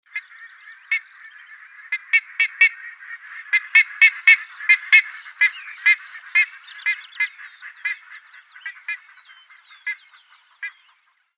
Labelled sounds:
Black-faced Ibis (Theristicus melanopis)
- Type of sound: song
- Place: Torres del Paine, XII Region, Chile
- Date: 2002-11-12